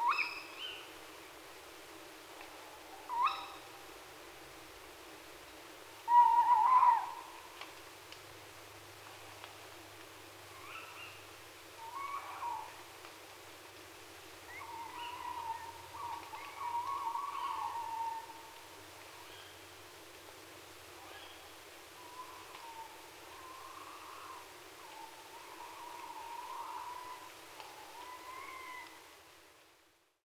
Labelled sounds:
Tawny Owl (Strix aluco)